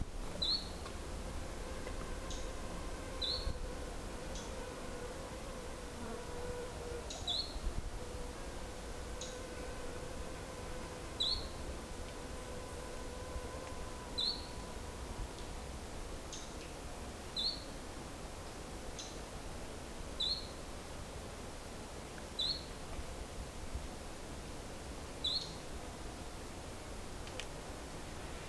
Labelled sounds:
Painted Manakin (Machaeropterus eckelberryi)
- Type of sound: song
- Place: Quebrada Mishquiyacu, Moyobamba, San Martin, Peru
- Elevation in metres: 1100
- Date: 2022-11-12 06:30